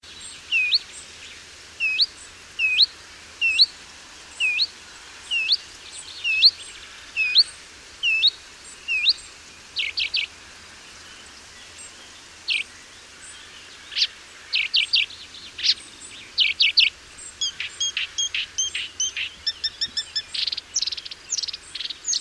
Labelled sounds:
Marsh Warbler (Acrocephalus palustris)
- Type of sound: song
- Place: Le Sappey en Chartreuse, France
- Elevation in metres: 1000
- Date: 2011-06-10 08:30